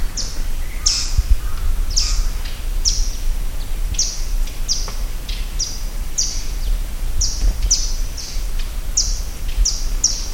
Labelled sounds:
Rufescent Prinia (Prinia rufescens)
- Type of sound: alarm call, call
- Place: Mae Ping National Park, Li District, Lamphun, Thailand
- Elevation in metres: 550
- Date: 2015-01-08 08:00